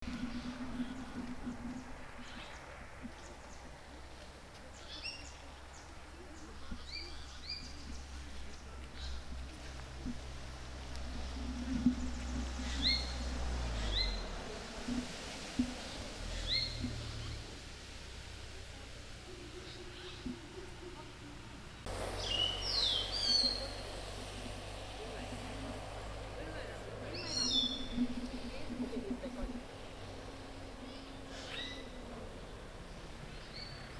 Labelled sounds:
Southern Hill Myna (Gracula indica)
- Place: Old Valparai, India
- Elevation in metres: 1100
- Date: 2021-01-13 08:30